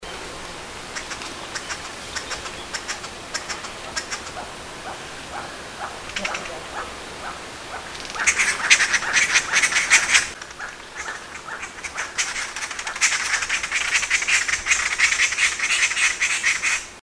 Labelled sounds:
Band-backed Wren (Campylorhynchus zonatus)
- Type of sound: call
- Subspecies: restrictus
- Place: Finca El Pilar, San Cristobal El Bajo, Sacatepequez, Guatemala
- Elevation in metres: 1700
- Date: 2013-03-03 16:00
- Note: Several birds moving through the canopy next to the trail